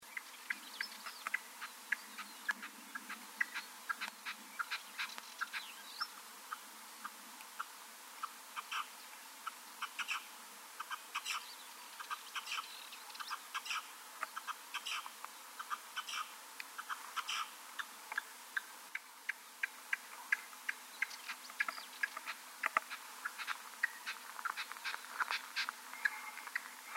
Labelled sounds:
Red-legged Partridge (Alectoris rufa)
- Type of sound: song
- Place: Leucate, Aude, Languedoc-Roussillon, France
- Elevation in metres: 40
- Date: 2015-05-03 19:00